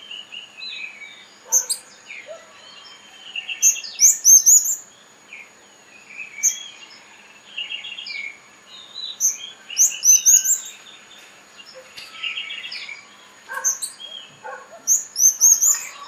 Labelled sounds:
Crowned Slaty Flycatcher (Griseotyrannus aurantioatrocristatus)
- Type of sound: song